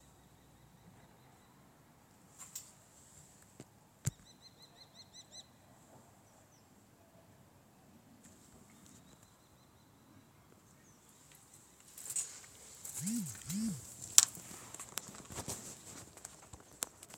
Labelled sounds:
Common Kestrel (Falco tinnunculus)
- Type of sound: call
- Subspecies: tinnunculus
- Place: Gmina Kęty (near Kęty), Powiat oświęcimski, Małopolskie, Poland
- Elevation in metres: 280
- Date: 2022-10-14 17:53